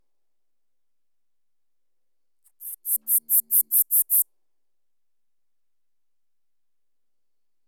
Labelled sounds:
Mieg's Saddle Bush-cricket (Neocallicrania miegii)
- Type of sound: calling song
- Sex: male
- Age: adult
- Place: (Guarda) SE of Prados, 2015-07-05 loc.4, Portugal
- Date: 2015-07-08 03:07
- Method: studio recording
- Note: first individual, 25°C, identified by J.Barat